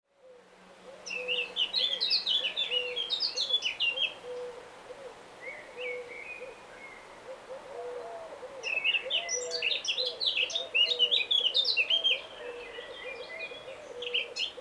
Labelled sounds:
Eurasian Blackcap (Sylvia atricapilla)
- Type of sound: song
- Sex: male
- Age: adult
- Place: Til-Châtel, Côte-d'Or, Bourgogne-Franche-Comté, France
- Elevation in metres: 260
- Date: 2020-05-12 10:00
- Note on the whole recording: Zoom H5 et Superlux S 502